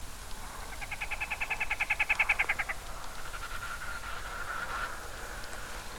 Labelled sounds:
South American Snipe (Gallinago paraguaiae)
- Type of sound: song
- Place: Aparados da Serra, Rio Grande do Sul, Brazil
- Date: 2005-08-04 18:00
- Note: ID certainty 100%. (Archiv. tape 380 side B track 2 seq. A)